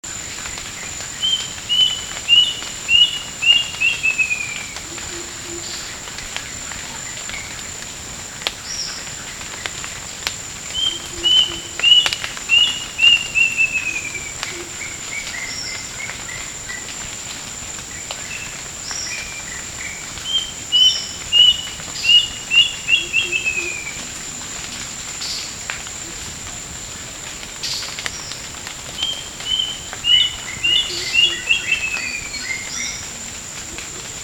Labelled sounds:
Plaintive Cuckoo (Cacomantis merulinus)
- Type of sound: song
- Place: Rainforest Discovery Center, Sepilok, Sabah, Borneo, Malaysia
- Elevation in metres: 45
- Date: 1982-12-01 09:30